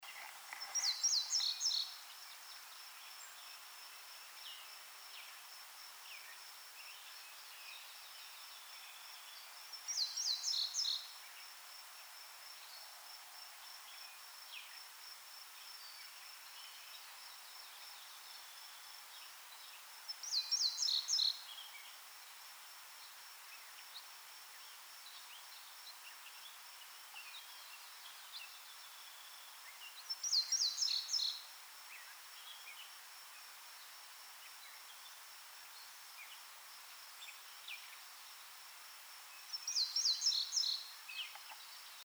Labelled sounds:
Indigo Bunting (Passerina cyanea)
- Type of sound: song
- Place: Draper Twin Lake Park, Oakland County, Michigan, United States
- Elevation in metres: 280
- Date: 2016-06-22 09:00
- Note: Short song. Same bird as XC329041. Editing: High-pass filter, cutoff frequency 1kHz, some amplification. Equipment: Olympus WS-822 digital recorder with Audio-technica ATR 6550 shotgun